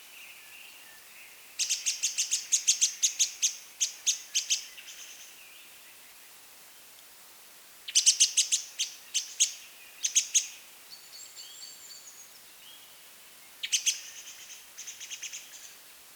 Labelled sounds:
Song Thrush (Turdus philomelos)
- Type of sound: alarm call
- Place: Grande-Rivière Château, Jura, Bourgogne-Franche-Comté, France
- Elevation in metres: 1100
- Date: 2021-03-31 07:00